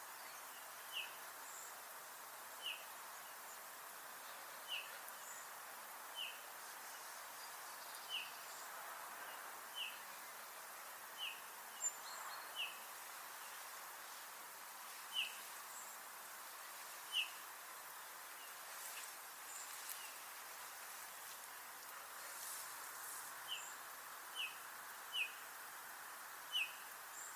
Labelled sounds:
Eurasian Bullfinch (Pyrrhula pyrrhula)
- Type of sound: call